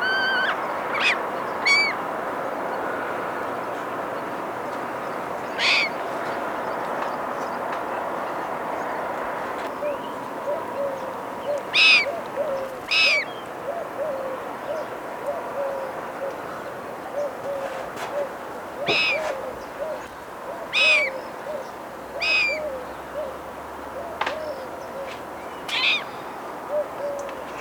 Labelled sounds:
Slender-billed Gull (Chroicocephalus genei)
- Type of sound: call
- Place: HaArava Region (near Eilat), Be'er Sheva, South District, Israel
- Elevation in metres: 10
- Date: 2016-04-12 08:57